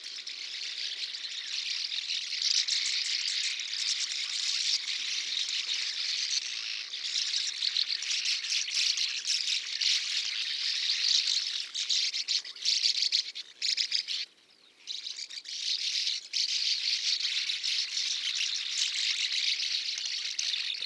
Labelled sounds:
Pale Martin (Riparia diluta)